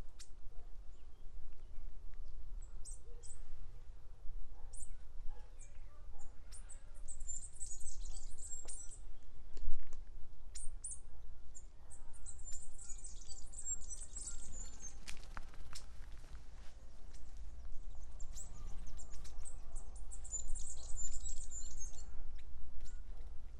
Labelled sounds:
Scarlet-bellied Mountain Tanager (Anisognathus igniventris)
- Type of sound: call